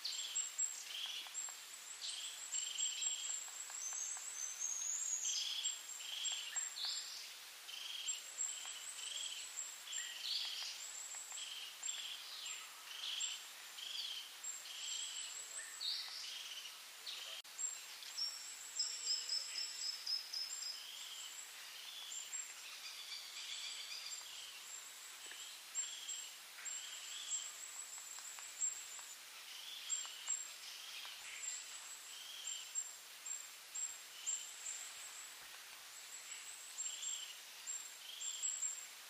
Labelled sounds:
Common Firecrest (Regulus ignicapilla)